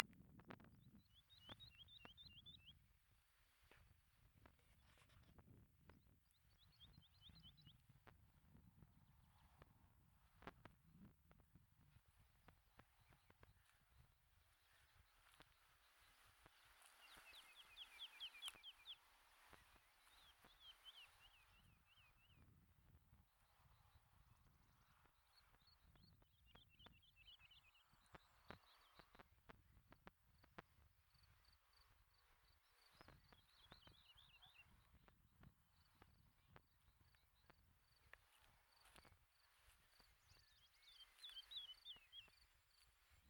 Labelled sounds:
Woodlark (Lullula arborea)
- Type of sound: song
- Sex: male
- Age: adult
- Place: Rebigue, Haute-Garonne, Occitanie, France
- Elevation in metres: 280
- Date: 2020-04-19 15:00